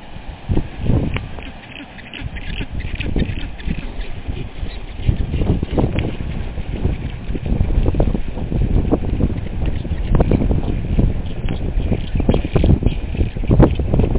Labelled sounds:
Southern Rockhopper Penguin (Eudyptes chrysocome)